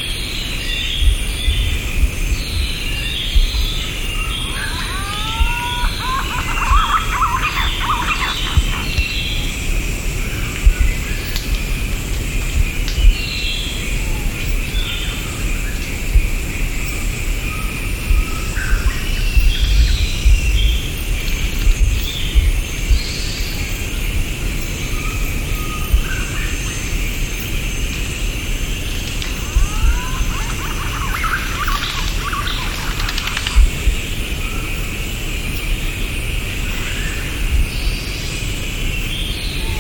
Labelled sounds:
Pink-necked Green Pigeon (Treron vernans)